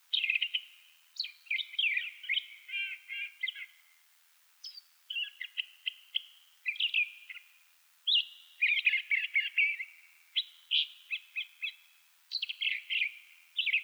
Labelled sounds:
Crissal Thrasher (Toxostoma crissale)
- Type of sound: song